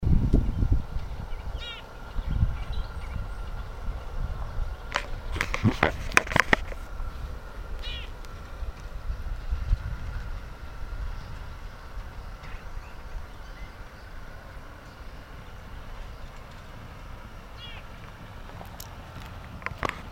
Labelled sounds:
Black-vented Oriole (Icterus wagleri)
- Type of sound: call
- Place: Montaña de Izopo, Francisco Morazán, Honduras
- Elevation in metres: 1600
- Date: 2016-04-03 08:30